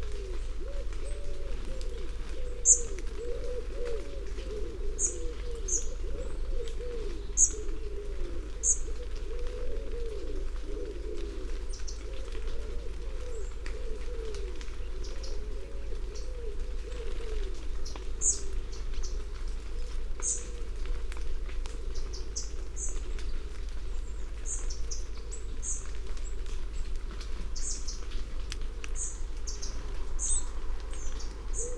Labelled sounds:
Spotted Flycatcher (Muscicapa striata)
- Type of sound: call